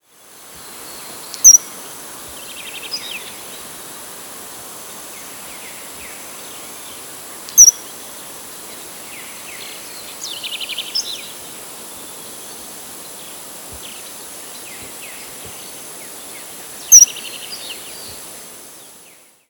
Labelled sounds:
White-headed Marsh Tyrant (Arundinicola leucocephala)
- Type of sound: song
- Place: Marina de Roura, French Guiana
- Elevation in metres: 10
- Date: 2022-05-09 08:00